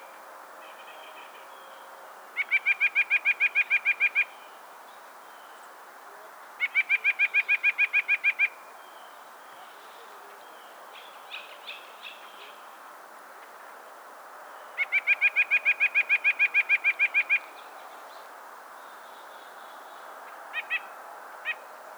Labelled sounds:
White-breasted Nuthatch (Sitta carolinensis)
- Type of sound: song
- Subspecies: nelsoni
- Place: Lafayette, Boulder County, Colorado, United States
- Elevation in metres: 1600
- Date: 2016-10-09 07:38
- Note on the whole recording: Ed Pandolfino's analysis is copy-and-pasted below: =========================================== It all fits perfectly well as S. c. nelsoni. As you say, the first (faint) vocalization from the 'other' bird is typical nelsoni "disyllabic quank", using the terminology of Pandolfino & Pieplow. All the vocalizations from the second bird are song notes. The pitch of the first several song bouts are in 805-825 Hz range (measuring as difference between successive partials). Right in the typical range for nelsoni (788 +/- 126) and a good bit higher than carolinensis (604 +/- 97) although we did measure one carolinensis song at just over 900Hz. Those single or double notes you refer to are song notes, same pitch and duration, NOT the modulated quanks of carolinensis which are longer and show very distinct frequency modulation. I have found that all of the subspecies sometimes give one or just a few song notes in between song sequences on occasion. There is that point, as you note, where the bird speeds up the rate AND increases the pitch (to about 950Hz) for a couple of song sequences. The rate for the first several songs is right around 7 notes/sec, the 'fast' sequences jumps up to over 8/sec. However, the bird then goes back to singing at the same pitch and rate as before. We found at least a couple examples of single individuals switching to af faster song rate (even doubling the rate) and speculated that it may be related to level of agitation. However, we didn't see a corresponding increase in pitch to go along with the rate change, so that is interesting. So the pitch in consistent with nelsoni and there are none of the diagnostic modulated quanks that would indicate carolinensis in this